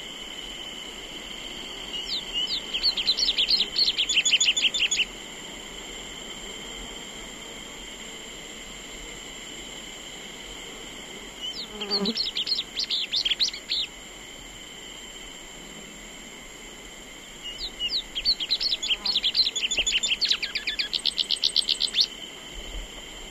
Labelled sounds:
Plumbeous Seedeater (Sporophila plumbea)
- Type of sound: song